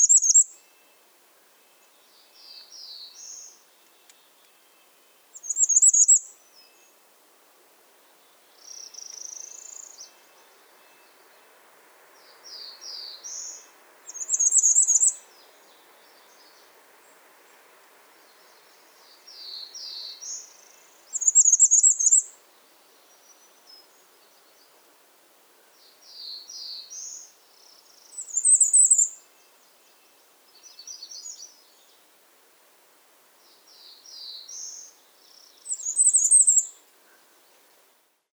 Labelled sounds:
Bay-breasted Warbler (Setophaga castanea)
- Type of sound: song